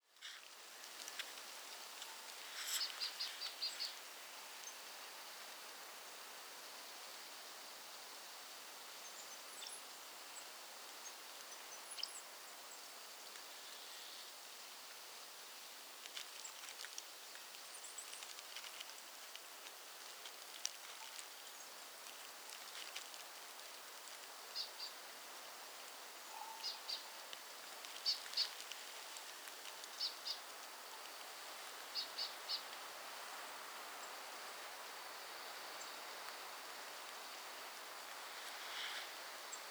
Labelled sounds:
Caspian Tit (Poecile hyrcanus)
- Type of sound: call
- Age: adult
- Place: Mastail, Lerik, Ardabil Province, Azerbaijan
- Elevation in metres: 1200
- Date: 2021-12-06 11:05
- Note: Recorded with Olympus LS-P4 and Primo EM-272 microphones Filters used : High-pass filter 200 Hz -12dB, Fade in, Fade out, Amplify +12dB